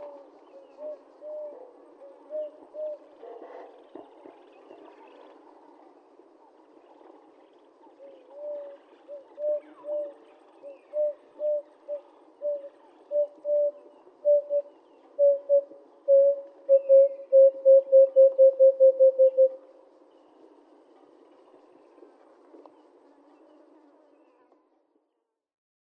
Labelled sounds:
Emerald-spotted Wood Dove (Turtur chalcospilos)
- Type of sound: song